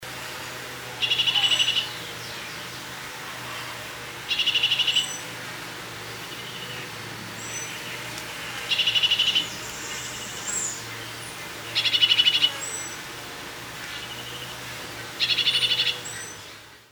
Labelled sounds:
Green-chinned Euphonia (Euphonia chalybea)
- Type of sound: call
- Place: Brazil Sao Francisco de Paula, Brazil
- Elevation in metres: 960
- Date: 2002-11-27 10:38